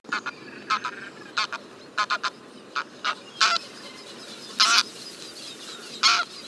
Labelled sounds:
Greylag Goose (Anser anser)
- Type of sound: call, flight call
- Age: adult
- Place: Chelmsford (near Downham), Essex, England, United Kingdom
- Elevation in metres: 50
- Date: 2021-10-03 07:30
- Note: Flying in formation across a reservoir. Calls and wing beats can be heard